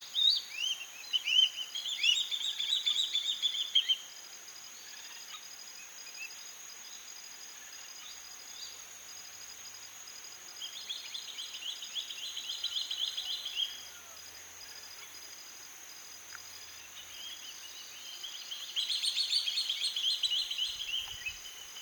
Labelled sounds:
Swallow-tailed Kite (Elanoides forficatus)
- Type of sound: flight call
- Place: Doutor Pedrinho, Doutor Pedrinho, Santa Catarina, Brazil
- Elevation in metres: 500
- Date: 2015-02-19 09:06